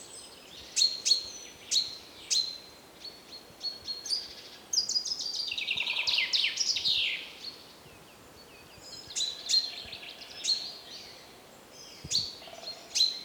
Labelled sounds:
Common Chaffinch (Fringilla coelebs)
- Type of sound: call, song
- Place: Landgoed Het Waarrecht (near Haaksbergen), Haaksbergen, Overijssel, Netherlands
- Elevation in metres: 30
- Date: 2019-03-03 08:00